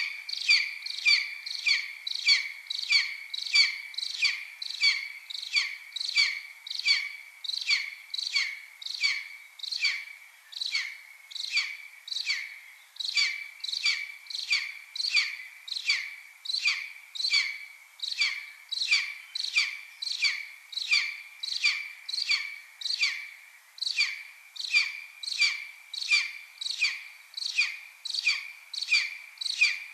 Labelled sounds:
Lesser Spotted Eagle (Clanga pomarina)
- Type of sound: call